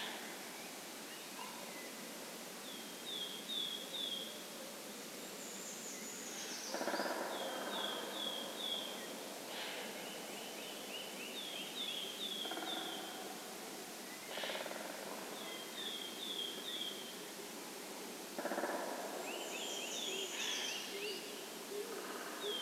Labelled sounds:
Stock Dove (Columba oenas)